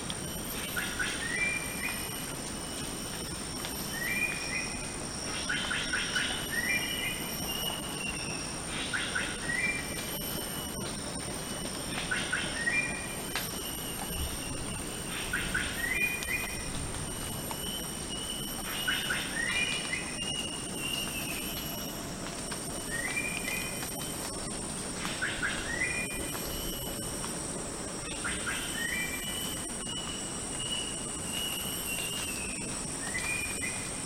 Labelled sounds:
Changeable Hawk-Eagle (Nisaetus cirrhatus)
- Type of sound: call